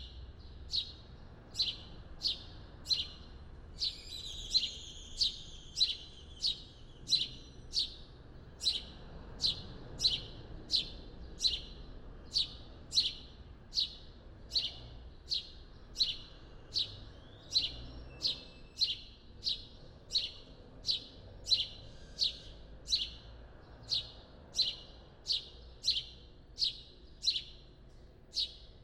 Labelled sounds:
House Sparrow (Passer domesticus)
- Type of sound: song